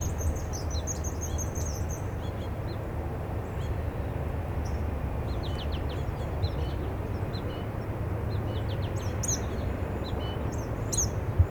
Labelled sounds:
Eastern Kingbird (Tyrannus tyrannus)
- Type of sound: call
- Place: Cut Bank, Glacier County, Montana, United States
- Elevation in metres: 1100
- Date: 2016-08-16 07:05